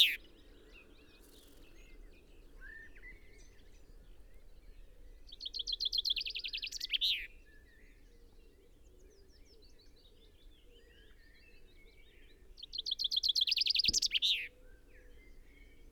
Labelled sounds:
Common Chaffinch (Fringilla coelebs)
- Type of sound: song